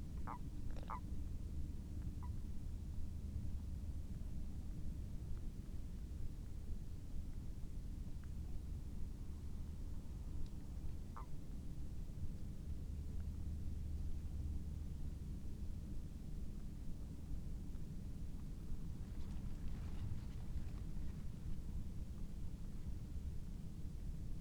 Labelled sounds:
Common Toad (Bufo bufo)
- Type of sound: advertisement call